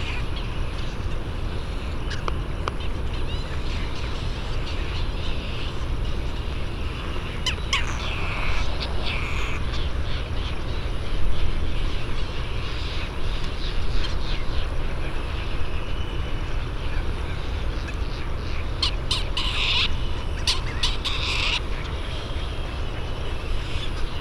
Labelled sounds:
Bonin Petrel (Pterodroma hypoleuca)